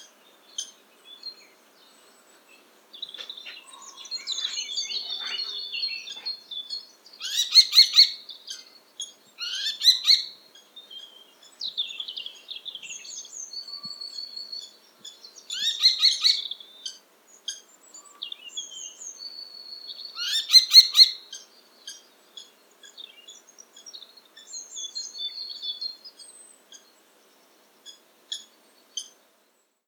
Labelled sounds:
Common Kestrel (Falco tinnunculus)
- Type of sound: call